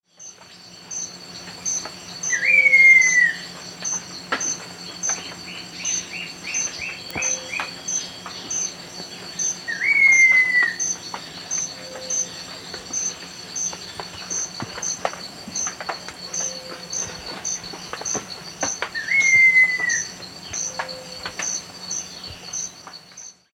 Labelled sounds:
Cinnamon Attila (Attila cinnamomeus)
- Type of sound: call
- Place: Orellana: Laguna Añangu ('Napo Wildlife Center'), s-bank Río Napo, Ecuador
- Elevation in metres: 230
- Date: 1996-01-27 06:20